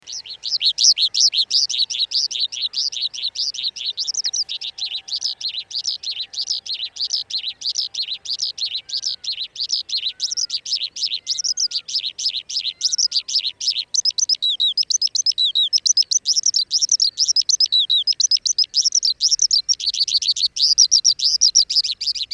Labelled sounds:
Oriental Skylark (Alauda gulgula)
- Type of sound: song
- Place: Hessaraghatta Kere, Karnataka, India
- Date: 2019-04-03 6:12